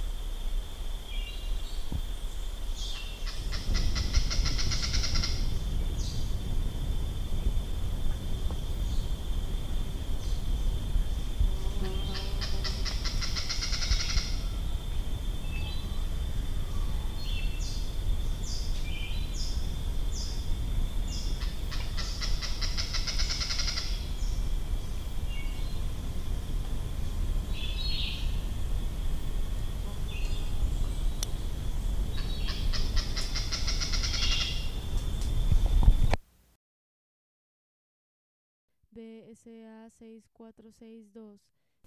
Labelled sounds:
Lineated Foliage-gleaner (Syndactyla subalaris)